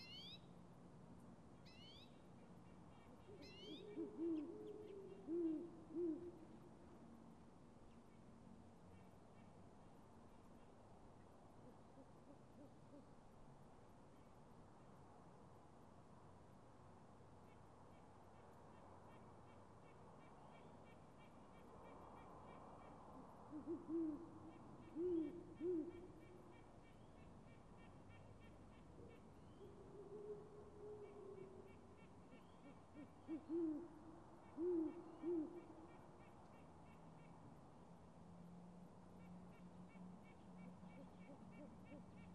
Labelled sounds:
Great Horned Owl (Bubo virginianus)
- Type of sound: call